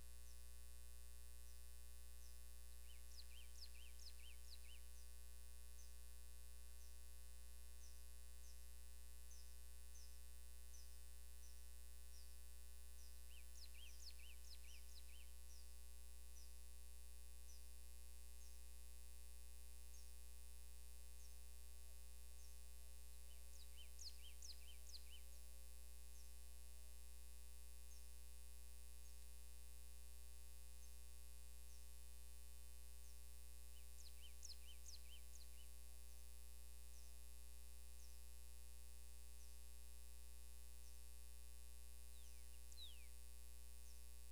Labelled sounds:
Pyrrhuloxia (Cardinalis sinuatus)
- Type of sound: song
- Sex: male
- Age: adult
- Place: Saguaro National Park West, United States
- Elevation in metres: 950
- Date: 1994-04-29 08:30
- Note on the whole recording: 2 Sennheiser directional mics & base roll-off